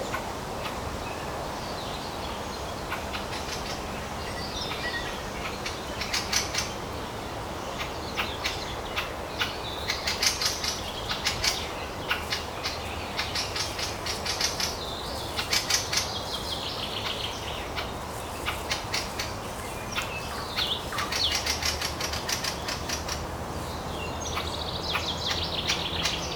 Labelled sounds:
Fieldfare (Turdus pilaris)
- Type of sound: alarm call